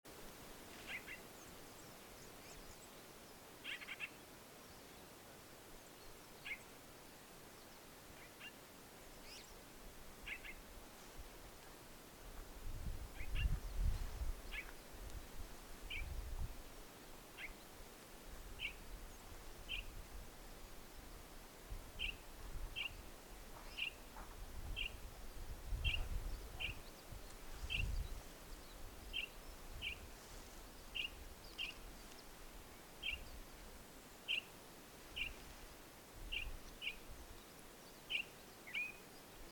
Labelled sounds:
White-winged Grosbeak (Mycerobas carnipes)
- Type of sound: call
- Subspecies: carnipes
- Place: Ili-Alatau national park, Almaty province, Kazakhstan
- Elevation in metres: 2400
- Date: 2009-05-20 10:00